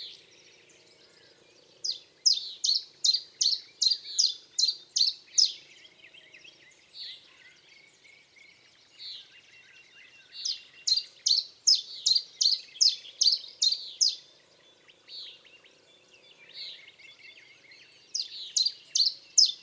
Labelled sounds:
Common Chiffchaff (Phylloscopus collybita)
- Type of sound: song